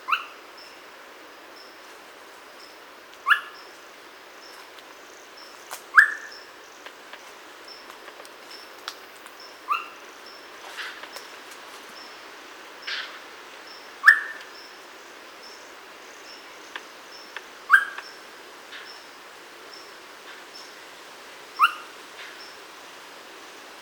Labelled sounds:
Short-tailed Antthrush (Chamaeza campanisona)
- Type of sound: call